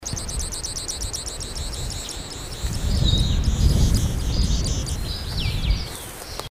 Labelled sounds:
Grassland Yellow Finch (Sicalis luteola)
- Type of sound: song
- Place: Chile Choapa estuary, Chile
- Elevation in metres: 10
- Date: 2008-10-12 17:00